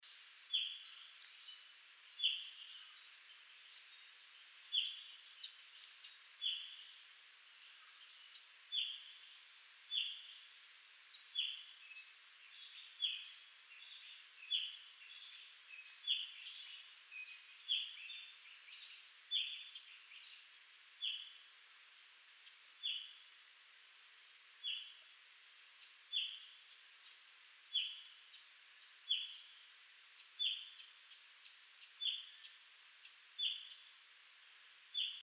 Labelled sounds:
Guatemalan Tyrannulet (Zimmerius vilissimus)
- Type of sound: call
- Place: Campamento El Triunfo, Chiapas, Mexico
- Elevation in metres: 1900
- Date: 2015-03-24 12:20
- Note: from the canopy